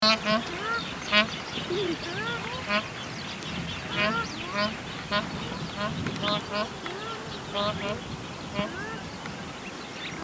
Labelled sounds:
Bar-headed Goose (Anser indicus)
- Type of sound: call
- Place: Alyas Park Lake, Ulziit, Övörkhangai, Mongolia
- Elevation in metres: 1700
- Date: 2017-06-01 10:56